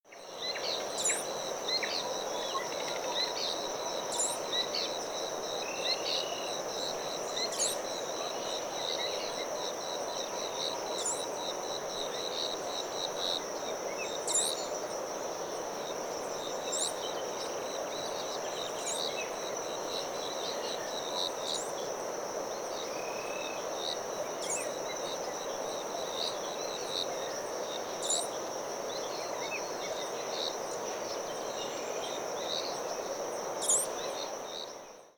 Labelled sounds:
Swallow Tanager (Tersina viridis)
- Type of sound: call
- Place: Bosque El Algarrobo, Vereda San Pedro, Tamara, Casanare, Colombia
- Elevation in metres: 560
- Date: 2015-03-23 06:00